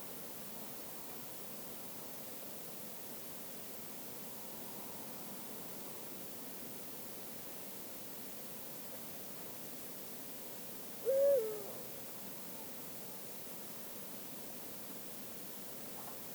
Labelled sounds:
Eurasian Eagle-Owl (Bubo bubo)
- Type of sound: song